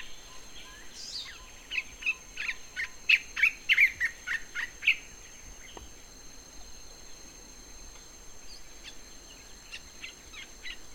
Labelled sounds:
Yellow-whiskered Greenbul (Eurillas latirostris)
- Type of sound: song